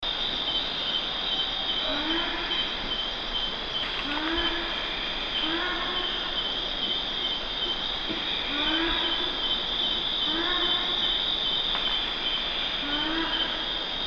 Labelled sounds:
Collared Brushturkey (Talegalla jobiensis)
- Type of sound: song
- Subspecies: jobiensis
- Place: Keki Lodge area, Madang Province, Papua New Guinea
- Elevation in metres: 850
- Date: 2015-08-02 05:50
- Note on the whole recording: Probably the same bird as XC267864, XC267866